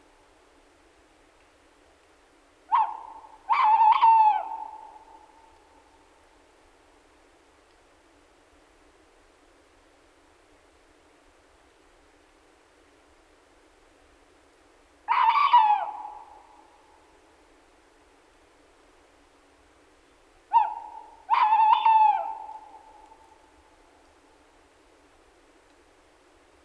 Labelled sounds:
Tawny Owl (Strix aluco)
- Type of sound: song